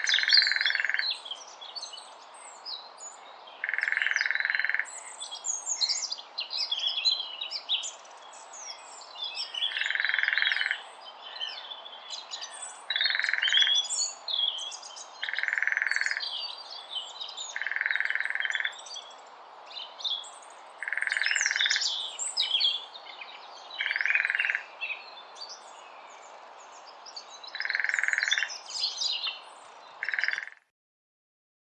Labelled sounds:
Lesser Spotted Woodpecker (Dryobates minor)
- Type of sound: drumming